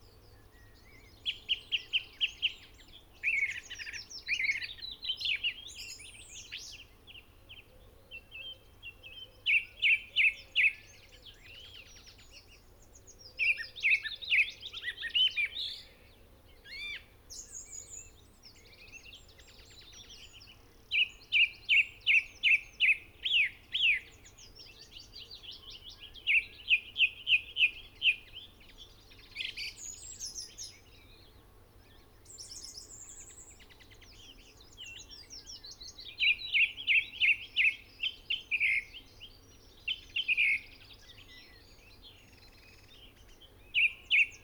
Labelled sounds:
Song Thrush (Turdus philomelos)
- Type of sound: song